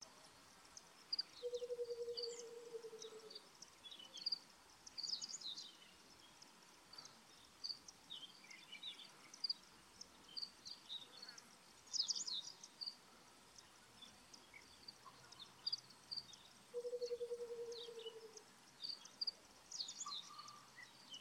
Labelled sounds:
White-browed Coucal (Centropus superciliosus)
- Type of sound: call
- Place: Abha, Aseer Province, Saudi Arabia
- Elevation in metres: 1400
- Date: 2018-08-21 08:00